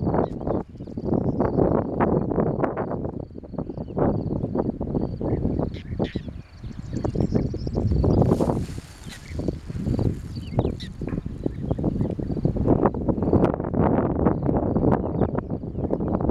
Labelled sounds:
Whiskered Tern (Chlidonias hybrida)
- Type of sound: flight call